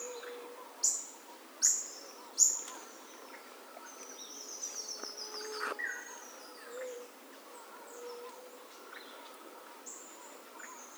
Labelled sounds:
Yellow-olive Flatbill (Tolmomyias sulphurescens)
- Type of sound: song